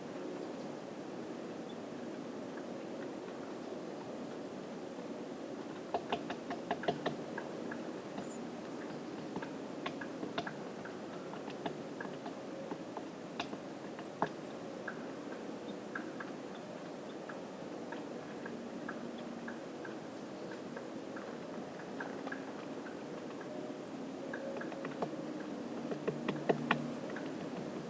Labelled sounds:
Great Spotted Woodpecker (Dendrocopos major)